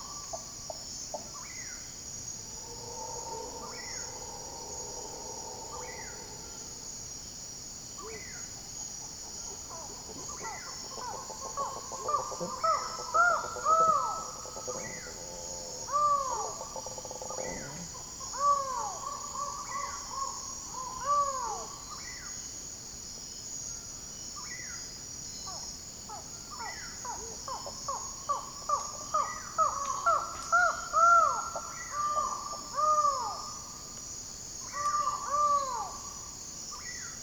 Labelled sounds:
Collared Forest Falcon (Micrastur semitorquatus)
- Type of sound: duet